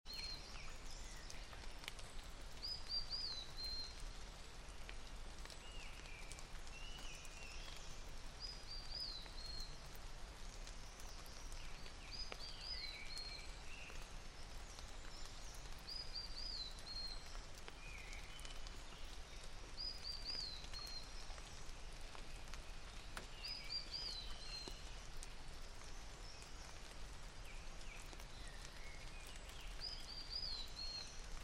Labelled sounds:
Golden-fronted Fulvetta (Schoeniparus variegaticeps)
- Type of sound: song
- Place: Longcanggou, Yingjing, Sichuan, China
- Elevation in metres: 1700
- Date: 2016-06-09 07:00
- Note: Believed to be the song of Alcippe variegaticeps, but bird not seen, in dense undergrowth on wet ground with pines in overstorey, close to a slight ravine